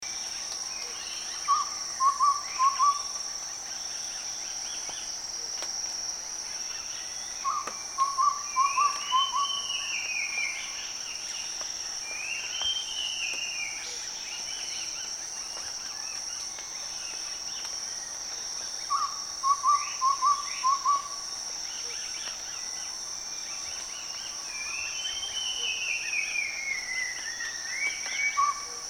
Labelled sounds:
Chestnut-rumped Babbler (Stachyris maculata)
- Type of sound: song
- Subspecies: maculata
- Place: Pahang; Deerland, Malaysia
- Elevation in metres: 35
- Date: 2009-11-15 09:00
- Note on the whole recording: Not seen but in an area with foraging flock, fairly low in vegetation of understory-lower canopy. The song has a variable number of notes, but usually with a distinctive gap between the first note and following couplets